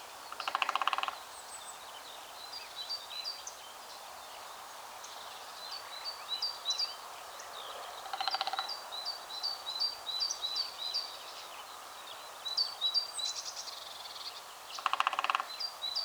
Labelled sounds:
Great Spotted Woodpecker (Dendrocopos major)
- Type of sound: drumming
- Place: Hov, Uppsala, Uppsala län, Sweden
- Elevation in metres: 30
- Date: 2024-03-03 10:37